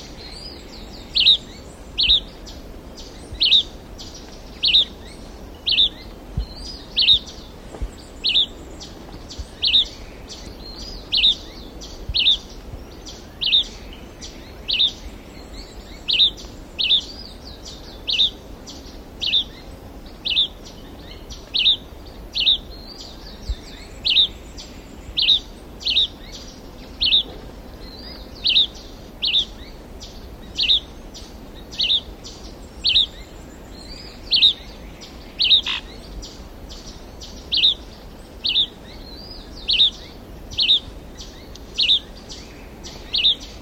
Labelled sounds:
Sierran Elaenia (Elaenia pallatangae)
- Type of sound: song